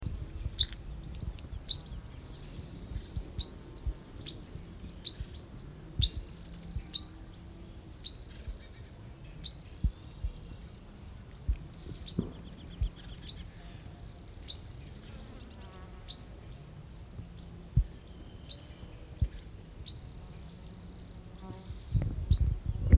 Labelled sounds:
European Pied Flycatcher (Ficedula hypoleuca)
- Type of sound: call
- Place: Sierra de Béjar (near Valverde de Valdelacasa), Salamanca, Castile and León, Spain
- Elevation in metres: 800
- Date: 2022-09-10 10:00